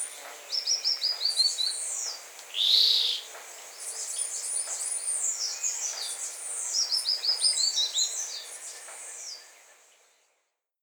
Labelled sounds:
Tropical Gnatcatcher (Polioptila plumbea)
- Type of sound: song
- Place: Mana Dulce, Cundinamarca, Colombia
- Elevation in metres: 380
- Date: 2020-03-26 12:30